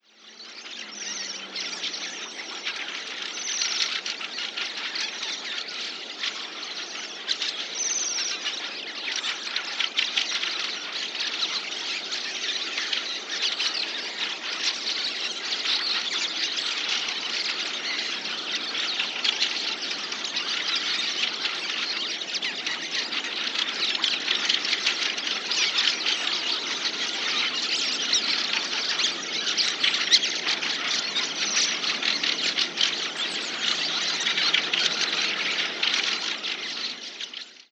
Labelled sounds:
Fieldfare (Turdus pilaris)
- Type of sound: call
- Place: Umeå stad, Västerbottens län, Sweden
- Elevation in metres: 10
- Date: 2021-12-04 09:00